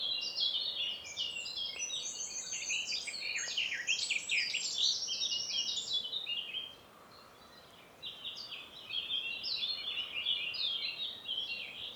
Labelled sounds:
Garden Warbler (Sylvia borin)
- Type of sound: song
- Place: Bobingen / Schwettinger -in Bayern, Germany
- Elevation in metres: 516
- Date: 2019-07-01 04:30